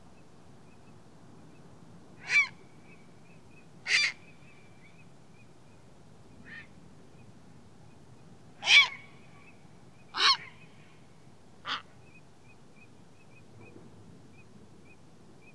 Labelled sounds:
Grey Heron (Ardea cinerea)
- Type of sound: nocturnal flight call
- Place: Ballyvoge, Cork, County Cork, Ireland
- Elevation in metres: 50
- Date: 2022-04-02 02:00